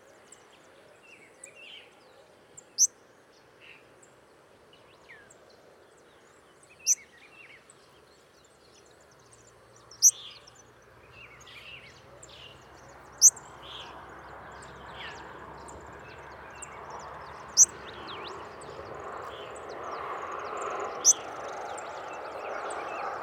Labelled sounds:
Crowned Slaty Flycatcher (Griseotyrannus aurantioatrocristatus)
- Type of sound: call